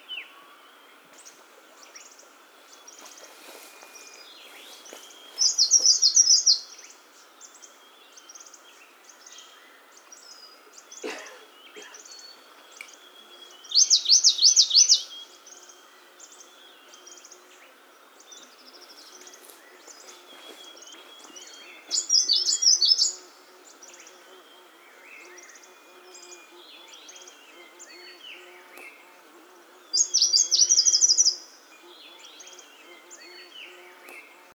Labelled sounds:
Grey-cheeked Warbler (Phylloscopus poliogenys)
- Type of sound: song